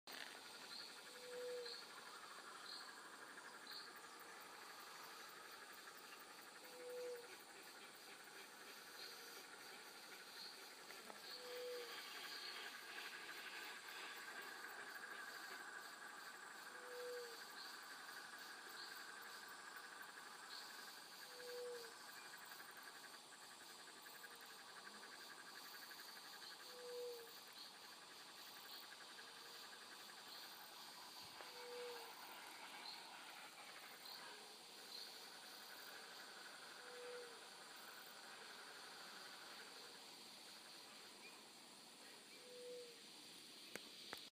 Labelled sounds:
Grey-fronted Dove (Leptotila rufaxilla)
- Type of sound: song
- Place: Cercado, Beni, Bolivia
- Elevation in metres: 150
- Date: 2015-11-25 16:00